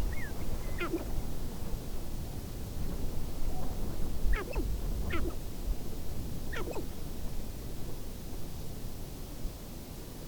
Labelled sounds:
Sharp-tailed Grouse (Tympanuchus phasianellus)